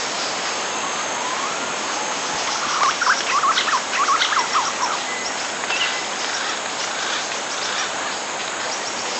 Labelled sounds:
Pink-necked Green Pigeon (Treron vernans)
- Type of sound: song
- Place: Dairy Farm Nature Park, Singapore
- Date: 2021-11-25 08:56